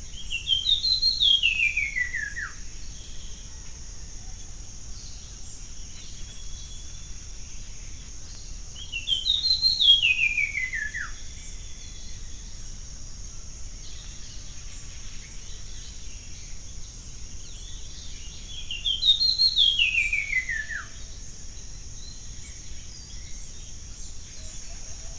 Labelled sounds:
Sumichrast's Wren (Hylorchilus sumichrasti)
- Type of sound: song